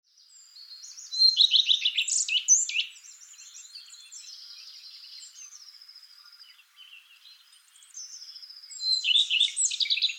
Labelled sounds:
Common Redstart (Phoenicurus phoenicurus)
- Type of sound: song
- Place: Vogelbos, Meijendel, Wassenaar, ZH, Netherlands
- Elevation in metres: 5
- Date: 2014-04-23 06:50